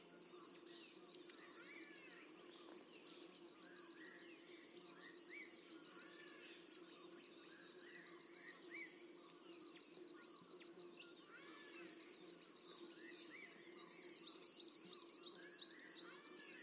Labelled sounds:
Black-fronted Flowerpecker (Dicaeum igniferum)
- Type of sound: song
- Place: Kota Komba, Kabupaten Manggarai Timur, Nusa Tenggara Timur, Indonesia
- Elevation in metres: 180
- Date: 2017-06-30 08:30